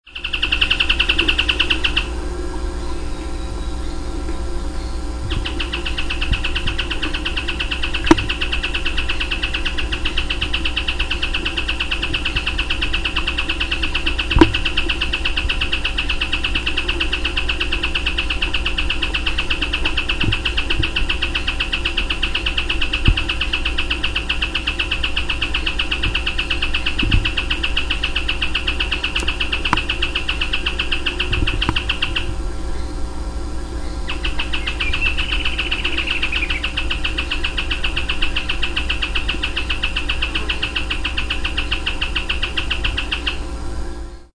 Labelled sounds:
Bolivian Tapaculo (Scytalopus bolivianus)
- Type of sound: song
- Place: Porompata area, Puno, Peru
- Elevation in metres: 1690
- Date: 2011-05-28 10:35
- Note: After playback, not seen. Dark, tangled understory of montane forest. Cut starts with the last 2 seconds of one (much longer) bout